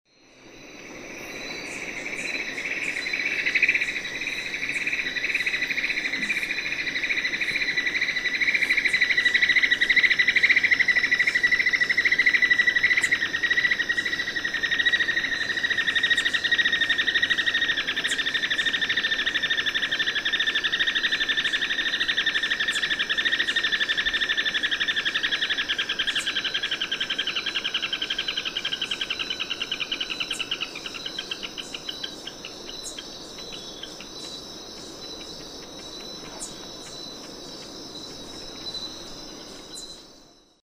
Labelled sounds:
Plain-brown Woodcreeper (Dendrocincla fuliginosa)
- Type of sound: song
- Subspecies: neglecta
- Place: Napo: km 11.6 Narupa-Loreto road, Ecuador
- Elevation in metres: 1135